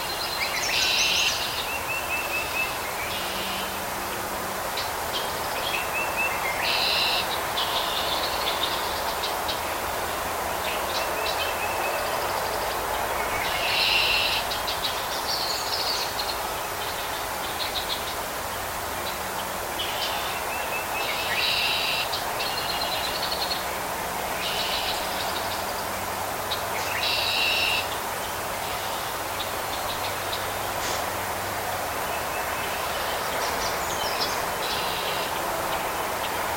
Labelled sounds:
Red-winged Blackbird (Agelaius phoeniceus)